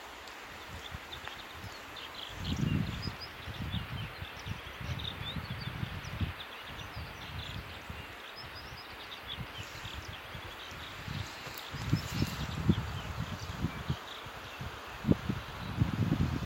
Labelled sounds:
Alpine Accentor (Prunella collaris)
- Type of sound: song
- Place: Corte, Haute-Corse, Corse, France
- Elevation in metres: 1700
- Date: 2019-05-16 13:00